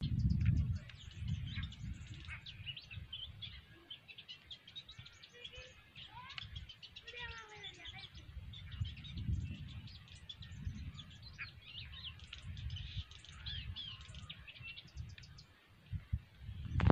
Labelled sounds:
Beautiful Sunbird (Cinnyris pulchellus)
- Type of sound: song
- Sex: male
- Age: adult
- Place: Engikaret Lark plains, Arusha, Tanzania
- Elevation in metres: 1400
- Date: 2022-08-30 13:44
- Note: in acacia woodlands